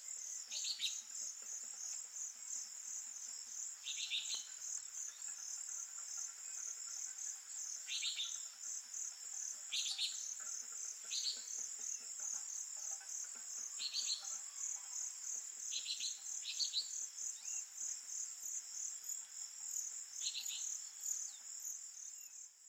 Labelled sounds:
Yellow-billed Shrike (Corvinella corvina)
- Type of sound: call